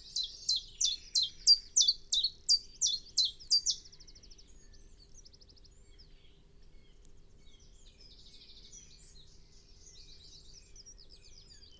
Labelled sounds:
Common Chiffchaff (Phylloscopus collybita)
- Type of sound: song